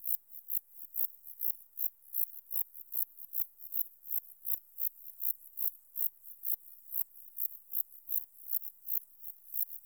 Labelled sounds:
Basque Bush-cricket (Zeuneriana abbreviata)
- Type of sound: calling song
- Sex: male
- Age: adult
- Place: (Pyrénées Atlantiques) Buzy, Tourbiere d’ Ourte et Serruse, 24VII2021 loc 1, France
- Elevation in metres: 368
- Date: 2021-07-24 14:45